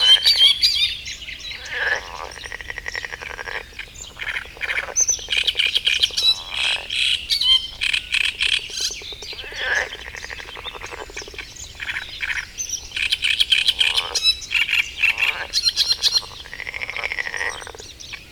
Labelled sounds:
Marsh Frog (Pelophylax ridibundus)
- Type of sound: advertisement call